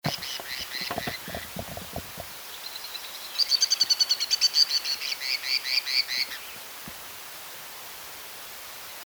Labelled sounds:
White-throated Swift (Aeronautes saxatalis)
- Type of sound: call
- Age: juvenile
- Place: Elko County, Nevada, United States
- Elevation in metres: 2200
- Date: 2018-07-09 08:00
- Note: Calls from a nest in a crack in a cliff, just after an adult flew in, presumably to feed nestlings. Not 100% sure but I suspect some of the calls are coming from the juveniles in the nest